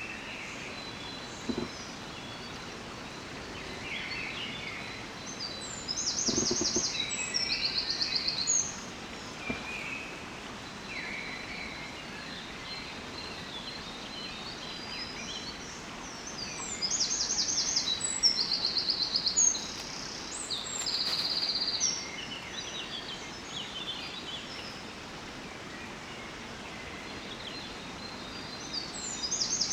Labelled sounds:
Eurasian Wren (Troglodytes troglodytes)
- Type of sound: song